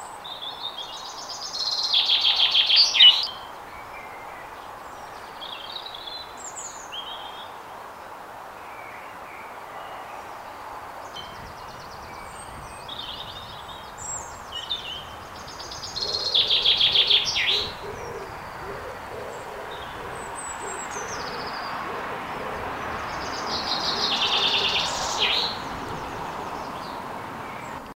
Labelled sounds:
Common Chaffinch (Fringilla coelebs)
- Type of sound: song